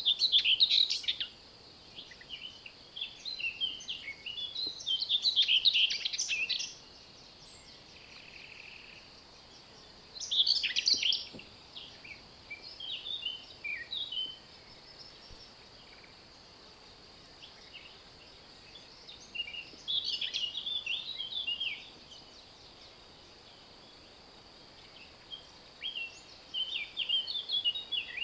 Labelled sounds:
Common Whitethroat (Curruca communis)